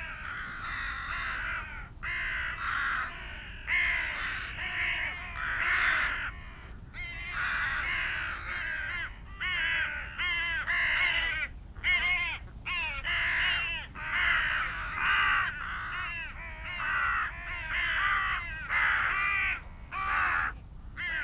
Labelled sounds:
Rook (Corvus frugilegus)